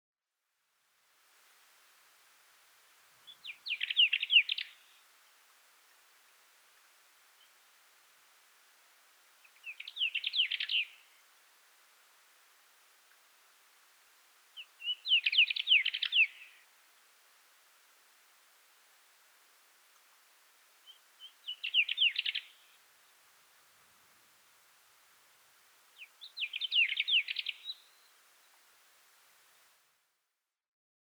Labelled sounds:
White-crowned Wheatear (Oenanthe leucopyga)
- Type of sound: song
- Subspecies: leucopyga
- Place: Rissani, Morocco
- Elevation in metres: 770
- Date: 2014-03-10 20:00
- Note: Heavy wind reduction